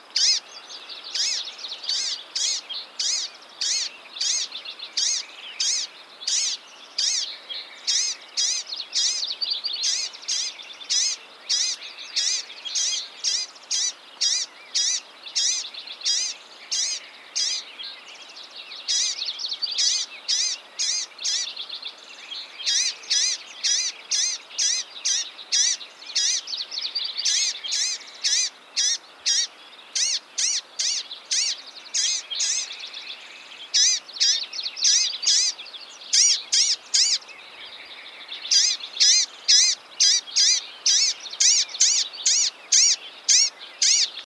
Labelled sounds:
Blue-grey Gnatcatcher (Polioptila caerulea)
- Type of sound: call
- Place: Colorado (near Boulder), Boulder County, Colorado, United States
- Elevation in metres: 1900
- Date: 2017-06-18 05:12
- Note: A Blue-gray Gnatcatcher going off from a shrub along the Fowler Trail